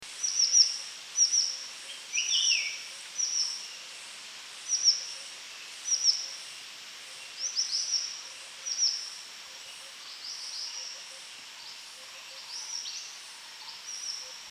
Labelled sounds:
Scarlet Minivet (Pericrocotus speciosus)
- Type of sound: call, two males chasing each other
- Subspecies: flammifer
- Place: Base of Old road to Fraser's Hill. The Gap, Pahang, Malaysia
- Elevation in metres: 900
- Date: 2016-08-29 17:30